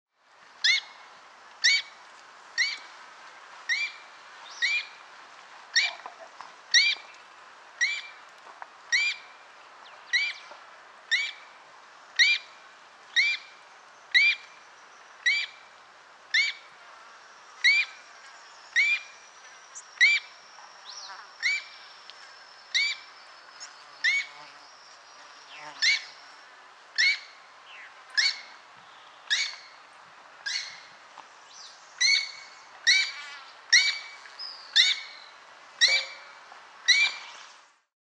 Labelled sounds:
Spot-winged Falconet (Spiziapteryx circumcincta)
- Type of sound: call
- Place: North-east of Taco Pozo, Chaco, Argentina
- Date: 2013-10-23 09:00